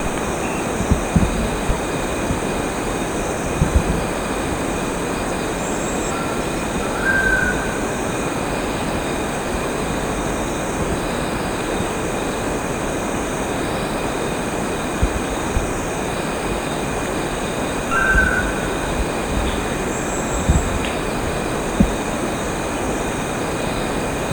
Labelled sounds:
Sulawesi Scops Owl (Otus manadensis)
- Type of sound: song
- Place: Dumoga Bone National Park, Sulawesi, Indonesia
- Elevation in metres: 1300
- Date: 1997-07-24